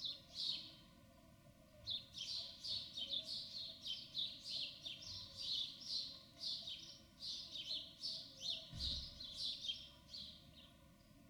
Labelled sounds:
House Sparrow (Passer domesticus)